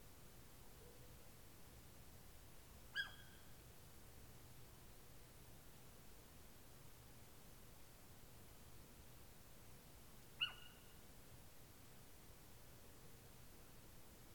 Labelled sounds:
Little Owl (Athene noctua)
- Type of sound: call
- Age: adult
- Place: Cuenca Alta del Manzanares (near Soto del Real), Madrid, Comunidad de Madrid, Spain
- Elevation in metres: 950
- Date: 2020-11-03 00:30
- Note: Grabación durante sesión de Nocmig